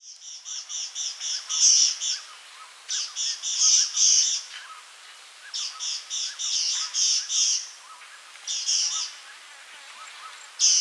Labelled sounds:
Rufescent Prinia (Prinia rufescens)
- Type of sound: call, song
- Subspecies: beavani
- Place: Doi Lang West Slope, Doi Pha Hom Pok National Park, Fang, Chiang Mai, Thailand
- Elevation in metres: 1700
- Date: 2023-04-11 18:30